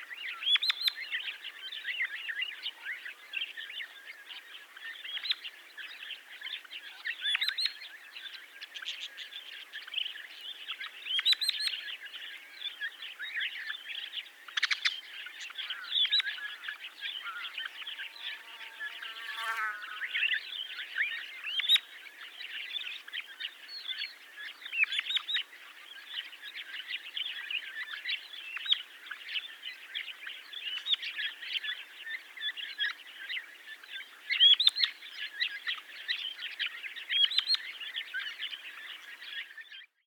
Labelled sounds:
Chestnut-crowned Babbler (Pomatostomus ruficeps)
- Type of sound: call